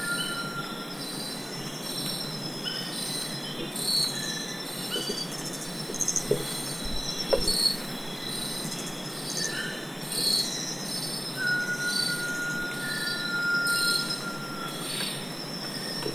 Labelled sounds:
White-winged Potoo (Nyctibius leucopterus)
- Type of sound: song